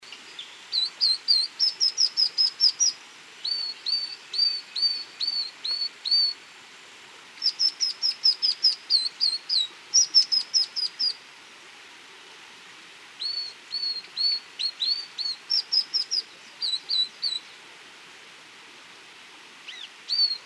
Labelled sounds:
Tropical Gnatcatcher (Polioptila plumbea)
- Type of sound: song
- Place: Palmeiras, Chapada Diamantina, Bahia., Brazil
- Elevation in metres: 750
- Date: 1999-05-05 06:18